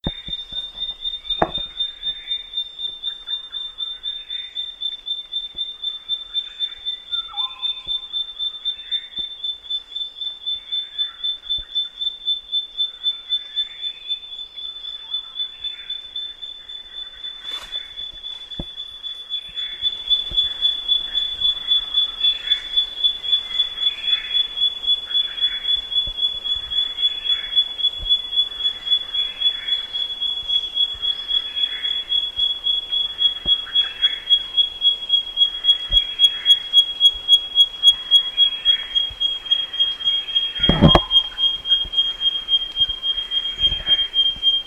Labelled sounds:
Olive-green Camaroptera (Camaroptera chloronota)
- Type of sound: song
- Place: Ashanti Forest Region, Ghana
- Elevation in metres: 360
- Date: 2013-09-16 11:40